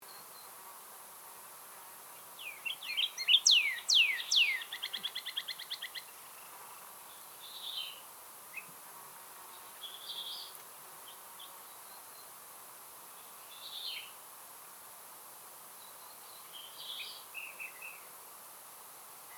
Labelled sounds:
Northern Cardinal (Cardinalis cardinalis)
- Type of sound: song
- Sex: male
- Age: adult
- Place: Waterman Creek, Yavapai County, Arizona, United States
- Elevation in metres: 1000
- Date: 2022-04-18 08:00
- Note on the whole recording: about 15m away in mesquite bosque beside cottonwood dominated riparian